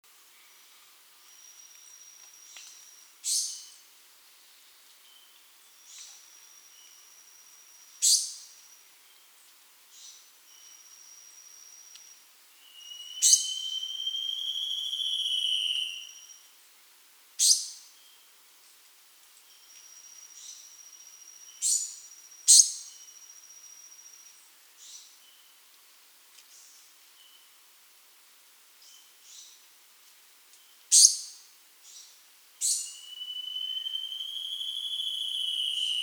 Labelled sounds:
Black-cheeked Gnateater (Conopophaga melanops)
- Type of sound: call
- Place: Ubatuba, SP. Fazenda Angelim, Brazil
- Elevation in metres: 30
- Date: 2002-06-10 07:50
- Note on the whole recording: Secondary humid forest above cacau plantation - calls by at least two birds